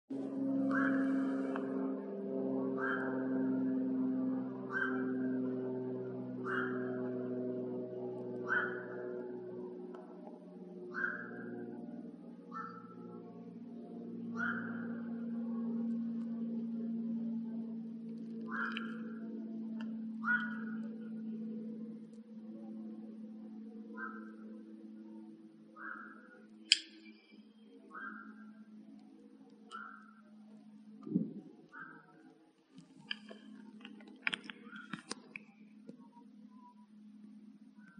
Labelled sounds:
Black-crowned Night Heron (Nycticorax nycticorax)
- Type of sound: nocturnal flight call
- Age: adult
- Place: Rosolina mare (near Rosolina Mare), Provincia di Rovigo, Veneto, Italy
- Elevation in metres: 0
- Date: 2020-06-12 23:20
- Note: Bird in flight over the trees layer, the spot is close to the sea and the internal areas of Po river Delta's. There are many nesting sites in this area. The wood is composed by Pinus domesticus, Pinus pinaster and Quercus ilex